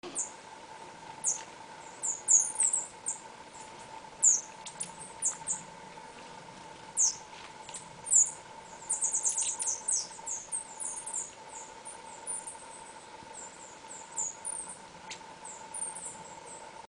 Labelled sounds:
Brassy-breasted Tanager (Tangara desmaresti)
- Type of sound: call
- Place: RPPN Prima Luna, Nova Trento, Santa Catarina, Brazil
- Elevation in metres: 850
- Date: 2010-03-19